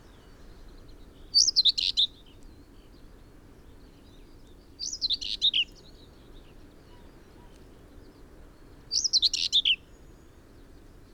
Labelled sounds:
Common Whitethroat (Curruca communis)
- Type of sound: song
- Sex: male
- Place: Ryedale District (near Helperthorpe), North Yorkshire, England, United Kingdom
- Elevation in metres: 80
- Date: 2014-05-07 07:07